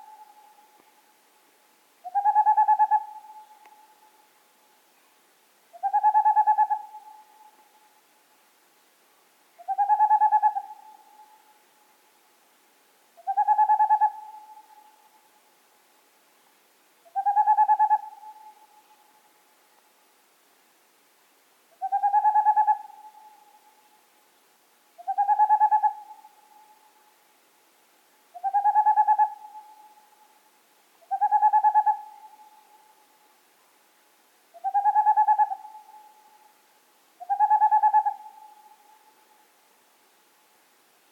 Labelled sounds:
Boreal Owl (Aegolius funereus)
- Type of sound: song